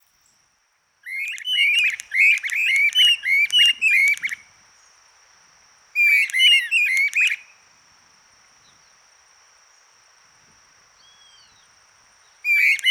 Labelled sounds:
Streamer-tailed Tyrant (Gubernetes yetapa)
- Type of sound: call, duet, song
- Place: Brotas, Brotas, São Paulo, Brazil
- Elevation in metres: 650
- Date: 2019-04-19 16:30